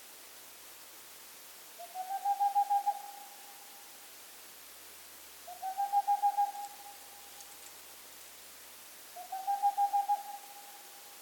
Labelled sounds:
Boreal Owl (Aegolius funereus)
- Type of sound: song